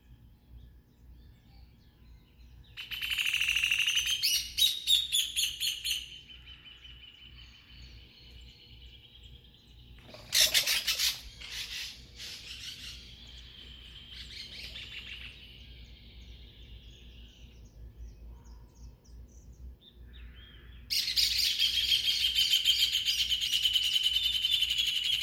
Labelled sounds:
Rufous Hornero (Furnarius rufus)
- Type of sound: duet, song
- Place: Campus UFPel, Capão do Leão, Rio Grande do Sul, Brazil
- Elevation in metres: 20
- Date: 2019-10-21 18:30